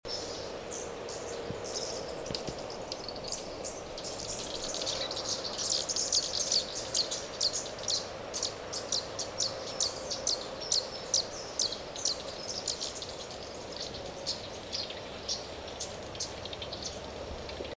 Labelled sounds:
Sparkling Violetear (Colibri coruscans)
- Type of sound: song
- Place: Pava Negra Nature Reserve - Florencia, Caquetá., Colombia
- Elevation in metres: 1400
- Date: 2021-12-30 11:30